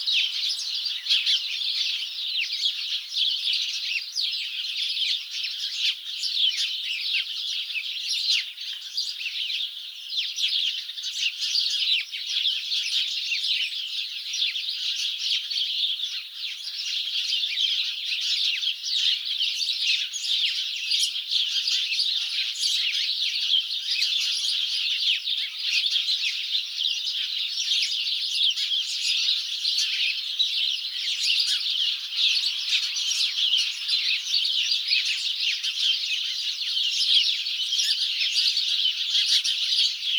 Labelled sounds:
House Sparrow (Passer domesticus)